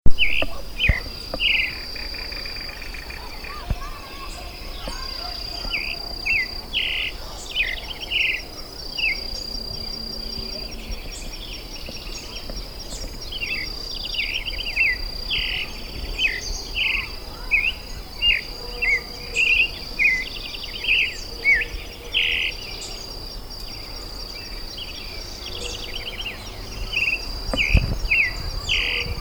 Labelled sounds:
Creamy-bellied Thrush (Turdus amaurochalinus)
- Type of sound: song
- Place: Campo Mourão, Paraná, Brazil
- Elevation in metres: 340
- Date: 2010-10-18 18:40